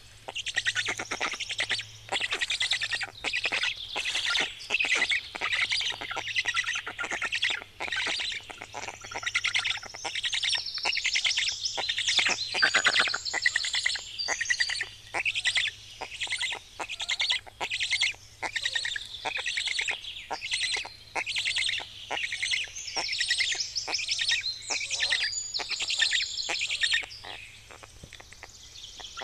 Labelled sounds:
Black Stork (Ciconia nigra)